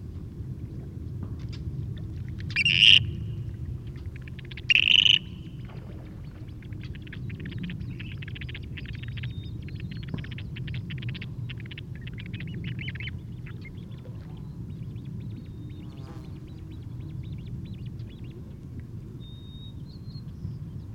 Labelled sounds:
Clark's Grebe (Aechmophorus clarkii)